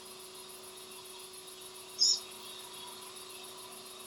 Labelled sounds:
European Pied Flycatcher (Ficedula hypoleuca)
- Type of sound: flight call, nocturnal flight call
- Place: Coudray, Mayenne, Pays de la Loire, France
- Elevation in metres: 70
- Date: 2021-08-12 05:00